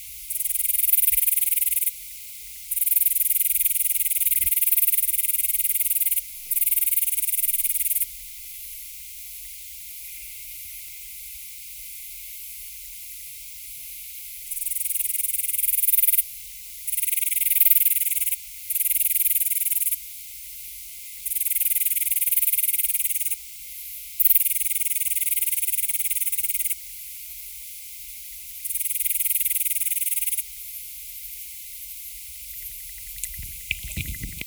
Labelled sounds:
Dunsborough Requena (Requena kurarda)
- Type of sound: calling song